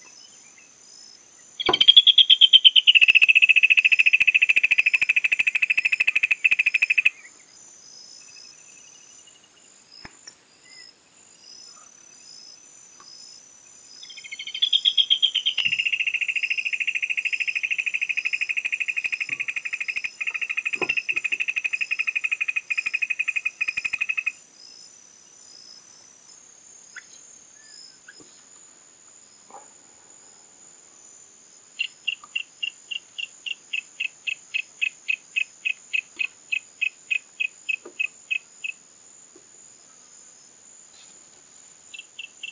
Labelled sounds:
Russet-crowned Crake (Rufirallus viridis)
- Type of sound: song
- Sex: female, male
- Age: adult
- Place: Santa Rita do Novo Destino, Goiás, Chácara Jayrson, Brazil
- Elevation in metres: 500
- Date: 2020-06-22 16:51